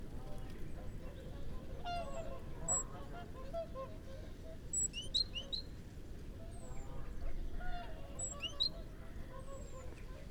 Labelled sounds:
Great Tit (Parus major)
- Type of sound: call
- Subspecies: newtoni
- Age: adult
- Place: Caerlaverock WWT, Dumfriesshire, Scotland, United Kingdom
- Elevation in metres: 10
- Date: 2022-01-29 15:39